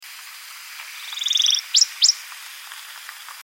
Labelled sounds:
Wailing Cisticola (Cisticola lais)
- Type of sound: call
- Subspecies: monticola
- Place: South Africa Blyde River Canyon Nature Reserve, South Africa
- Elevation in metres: 1200
- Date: 2009-12-31 14:47